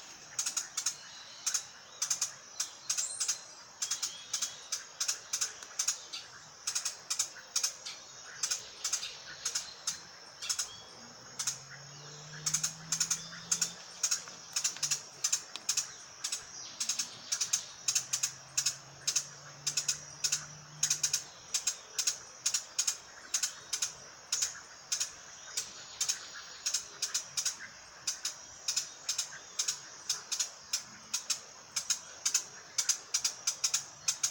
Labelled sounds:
Rufous-and-white Wren (Thryophilus rufalbus)
- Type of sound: call